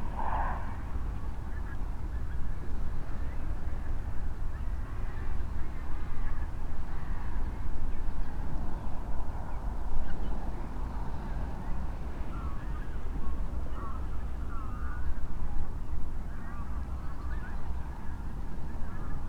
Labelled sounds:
Pink-footed Goose (Anser brachyrhynchus)